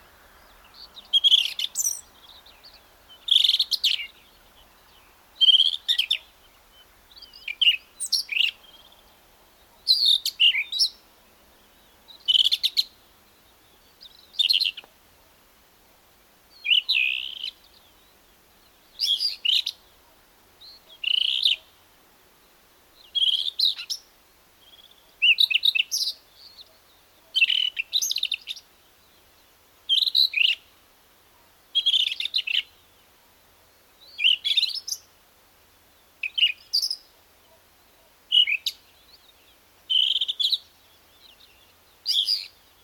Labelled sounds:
Rufous-tailed Scrub Robin (Cercotrichas galactotes)
- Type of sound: song